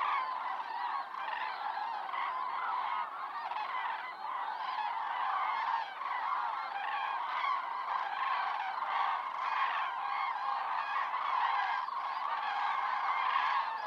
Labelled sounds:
Common Crane (Grus grus)